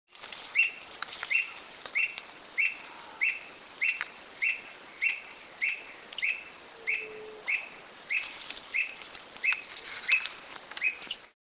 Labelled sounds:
Squirrel Cuckoo (Piaya cayana)
- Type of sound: song
- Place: Salto del Guaira, Canindeyu, Paraguay
- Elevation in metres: 340
- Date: 2007-10-10 13:00